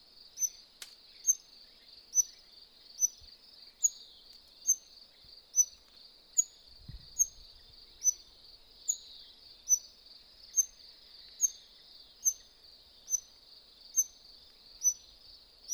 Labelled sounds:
Blue-throated Mountaingem (Lampornis clemenciae)
- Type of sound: song